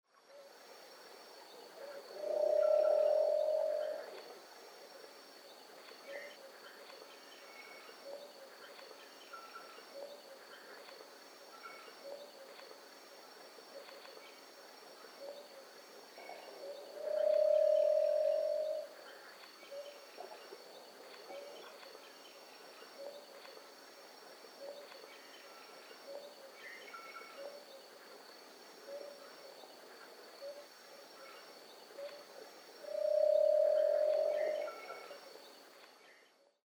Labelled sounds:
Yellow-spotted Barbet (Buccanodon duchaillui)
- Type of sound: song
- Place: northern section along road, Kibale Forest, W Uganda, Uganda
- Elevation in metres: 1400
- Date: 2015-03-06 08:31